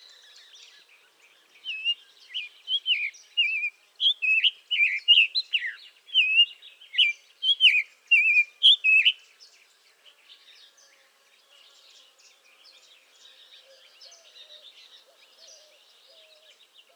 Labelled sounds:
Summer Tanager (Piranga rubra)
- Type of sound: song